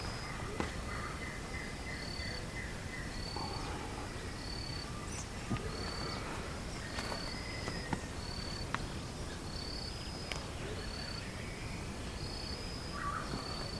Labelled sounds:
Black-capped Tinamou (Crypturellus atrocapillus)
- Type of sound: call
- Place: Feijó, Acre - Gleba Afluente, Brazil
- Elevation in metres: 220
- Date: 2017-08-19 05:30